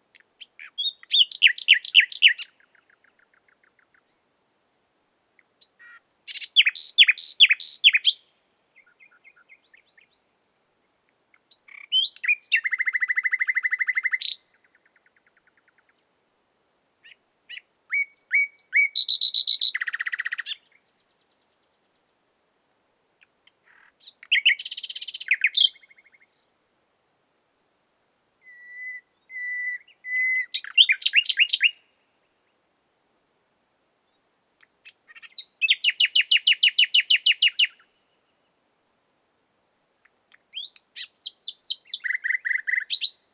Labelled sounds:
Common Nightingale (Luscinia megarhynchos)
- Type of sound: song